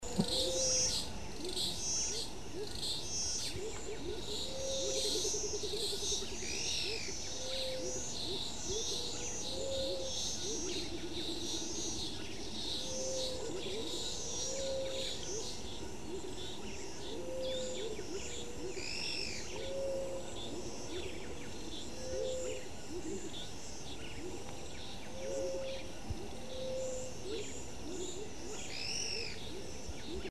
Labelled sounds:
Amazonian Motmot (Momotus momota)
- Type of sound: song
- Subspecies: microstephanus
- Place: Colombia Finca La Pradera, Parroquia Remolinos, Municipio Puerto Lopez, Meta, Colombia
- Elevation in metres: 400
- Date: 2000-04-17